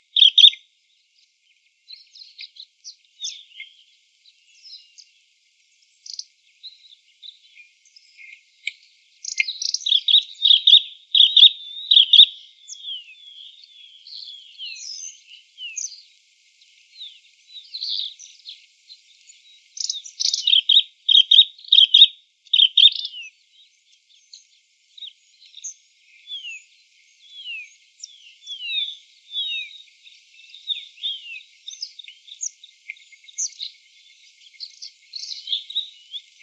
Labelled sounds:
Long-billed Crombec (Sylvietta rufescens)
- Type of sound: song
- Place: Klerksdorp, Southern DC, North West, South Africa
- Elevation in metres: 1400
- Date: 2018-12-08 16:00